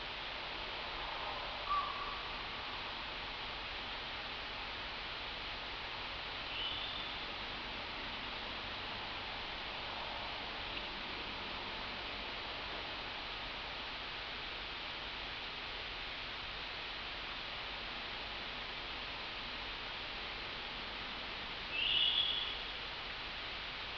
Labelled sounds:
Eurasian Bittern (Botaurus stellaris)
- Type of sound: nocturnal flight call
- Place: Hov, Uppsala, Uppsala län, Sweden
- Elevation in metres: 30
- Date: 2021-04-14 00:15